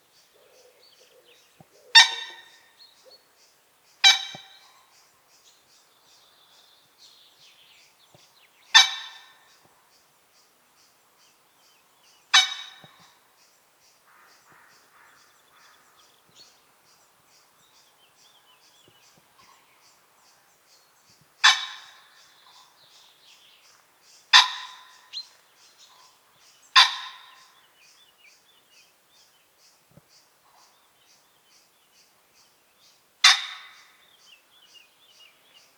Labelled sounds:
Common Pheasant (Phasianus colchicus)
- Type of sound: call, short call
- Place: Hyères, Var, Provence-Alpes-Côte d'Azur, France
- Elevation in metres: 60
- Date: 2017-06-20 07:00